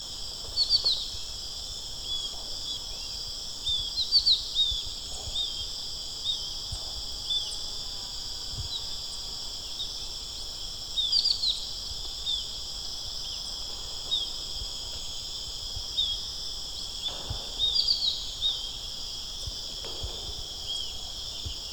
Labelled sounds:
Red-billed Pied Tanager (Lamprospiza melanoleuca)
- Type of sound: call
- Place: Presidente Figueiredo area, Amazonas, Brazil
- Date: 2006-07-18 09:00
- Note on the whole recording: ID certainty 100%. (Archiv. tape 392 side A track 1 seq. A)